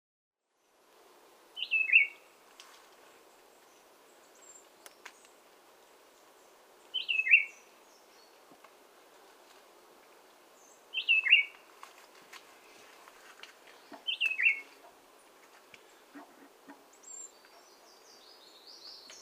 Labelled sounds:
Grey-breasted Wood Wren (Henicorhina leucophrys)
- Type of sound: song
- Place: El Palmar - arriba del Silencio, Corregimiento de Juntas, Ibagué, Tolima, Colombia
- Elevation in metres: 2600
- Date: 2017-10-19 11:46
- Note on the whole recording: Individuo diferente a la grabación XC424622 Grabación hecha en el marco del Proyecto "Estudio técnico y participativo de la biodiversidad aviar del municipio de Ibagué – Tolima, como estrategia para la consolidación del ecoturismo de aves, la conservación de sus hábitats y el desarrollo de procesos de educación ambiental" Universidad de Ibagué - Rednatur - Colciencias